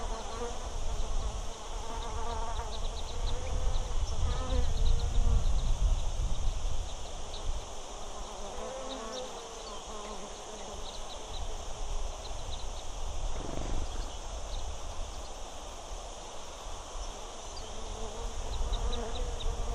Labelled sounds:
Red Crossbill (Loxia curvirostra)